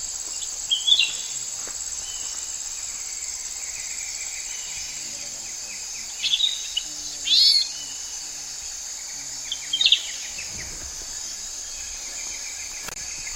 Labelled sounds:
Whitehead's Spiderhunter (Arachnothera juliae)